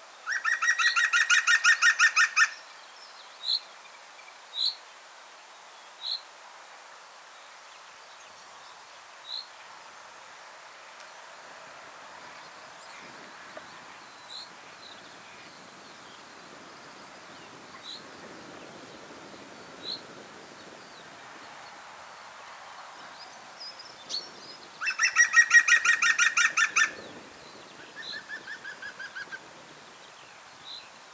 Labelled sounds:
European Green Woodpecker (Picus viridis)
- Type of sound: song